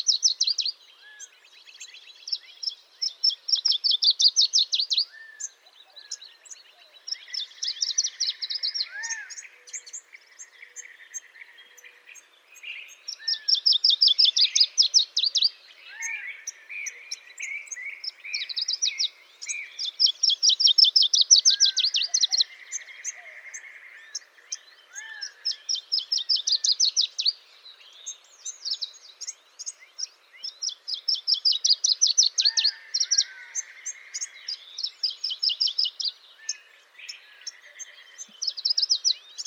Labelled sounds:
Lucy's Warbler (Leiothlypis luciae)